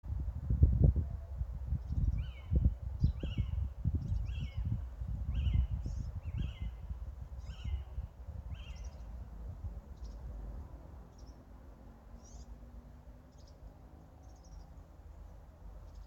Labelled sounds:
Little Owl (Athene noctua)
- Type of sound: call
- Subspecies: glaux
- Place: BenAhmed Forest Parc (Ben Ahmed), Settat Province, Casablanca-Settat, Morocco
- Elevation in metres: 650
- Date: 2022-10-18 01:30